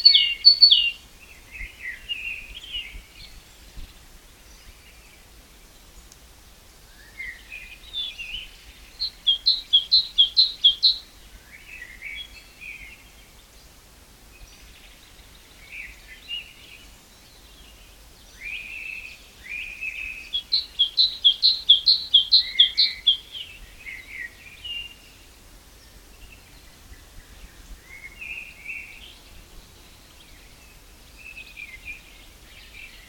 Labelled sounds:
Great Tit (Parus major)
- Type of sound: song